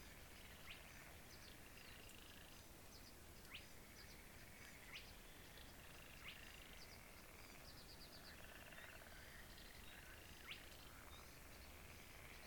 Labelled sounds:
Baillon's Crake (Zapornia pusilla)
- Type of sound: song